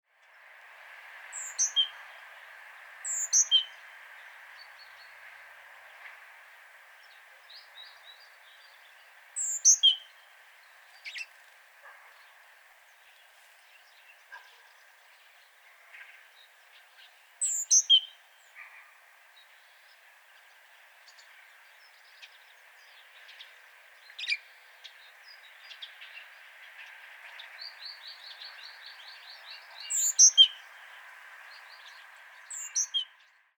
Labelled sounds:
Great Tit (Parus major)
- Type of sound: call
- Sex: male
- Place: Mława (near Mlawa), Mława County, Masovian Voivodeship, Poland
- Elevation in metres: 140
- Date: 2014-03-13 15:00
- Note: Same birds XC169870 & XC169871 & XC169873. Street noise. Habitat: garden in the suburbs